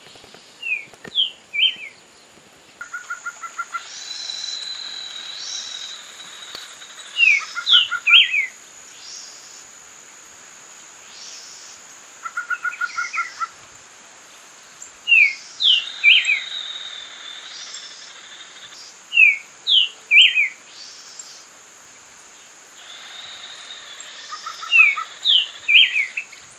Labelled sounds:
Green-winged Saltator (Saltator similis)
- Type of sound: song
- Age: adult
- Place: Santa Rita do Novo Destino, Goiás, Chácara Jayrson, Brazil
- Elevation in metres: 500
- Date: 2020-06-20 10:15